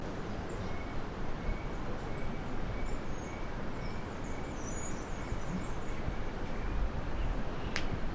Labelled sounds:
Chestnut-naped Antpitta (Grallaria nuchalis)
- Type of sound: song
- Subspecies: nuchalis
- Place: Reserva Tapichalaca, Sendero Jocotoco (stakeout), Zamora Chinchipe, Ecuador
- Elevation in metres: 2600
- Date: 2020-02-06 08:00